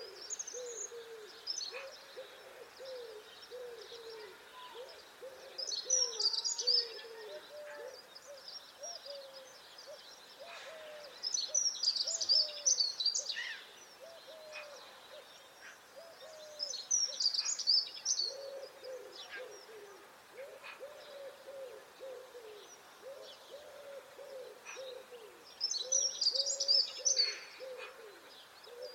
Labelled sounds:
Dunnock (Prunella modularis)
- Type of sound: song